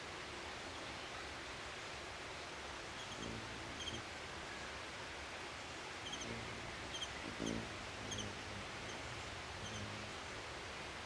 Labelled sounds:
White-booted Racket-tail (Ocreatus underwoodii)
- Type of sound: call
- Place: Reserva Natural Los Yataros, Gachantivá, Boyacá, Colombia
- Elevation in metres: 2300
- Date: 2019-08-22 06:50